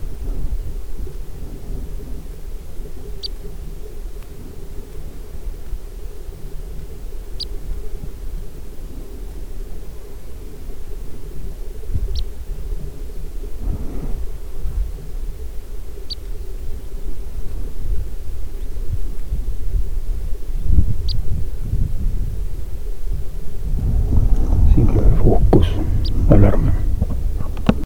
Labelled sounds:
Buff-winged Cinclodes (Cinclodes fuscus)
- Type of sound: alarm call